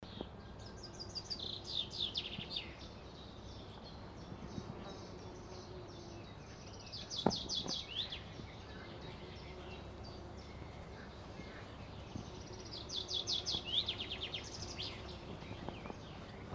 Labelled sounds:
Common Chaffinch (Fringilla coelebs)
- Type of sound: song
- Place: Mykolaivs'kyi district, Lviv Oblast, Ukraine
- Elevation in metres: 260
- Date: 2018-06-12 12:00